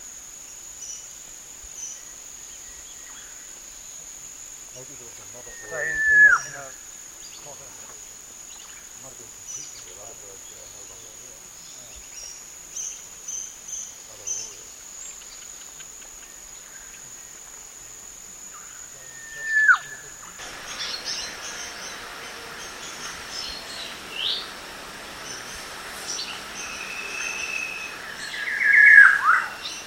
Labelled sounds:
Tanimbar Oriole (Oriolus decipiens)
- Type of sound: song
- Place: Yamdena, West Maluku Tenggara, Maluku, Indonesia
- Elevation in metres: 90
- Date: 2014-10-20 10:00